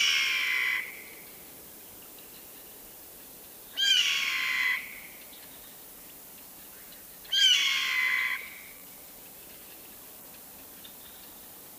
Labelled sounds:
Steller's Jay (Cyanocitta stelleri)
- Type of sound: call